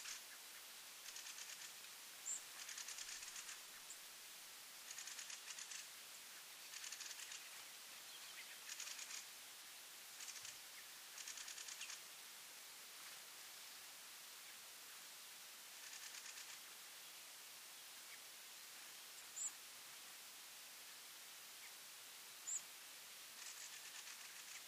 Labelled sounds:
Mistle Thrush (Turdus viscivorus)